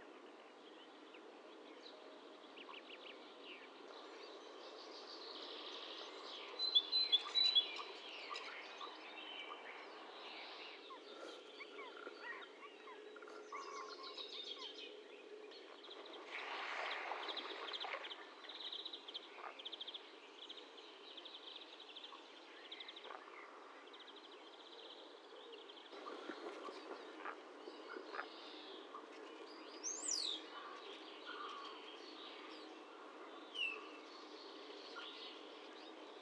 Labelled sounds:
Common Merganser (Mergus merganser)